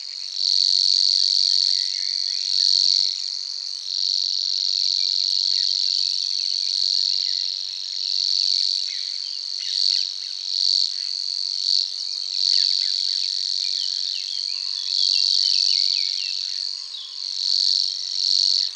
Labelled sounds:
Savi's Warbler (Locustella luscinioides)